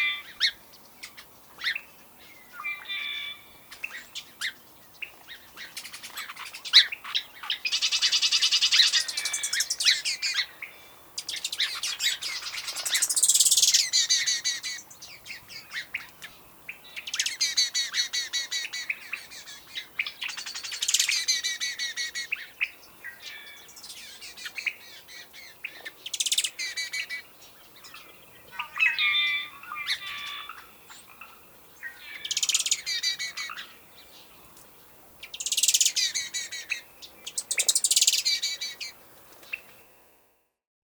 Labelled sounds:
Song Sparrow (Melospiza melodia)
- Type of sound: call